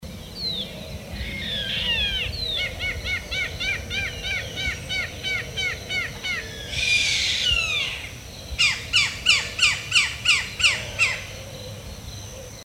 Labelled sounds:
Chimango Caracara (Milvago chimango)
- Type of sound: call
- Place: Córdoba: Embalse, Argentina
- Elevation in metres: 537
- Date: 2015-02-03 06:40
- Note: Park with exotic trees (eucalyptus, conifers)